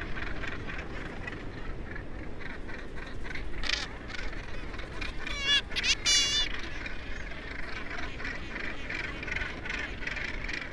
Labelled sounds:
Northern Gannet (Morus bassanus)